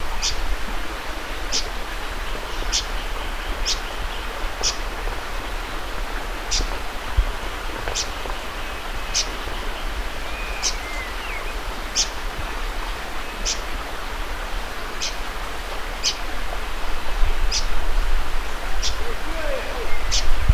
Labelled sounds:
Ludwig's Double-collared Sunbird (Cinnyris ludovicensis)
- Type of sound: call
- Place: Morro do Moco - higher areas (ANGOLA BIRDING ROUTE), Angola
- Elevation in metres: 2300
- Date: 2021-08-30 11:05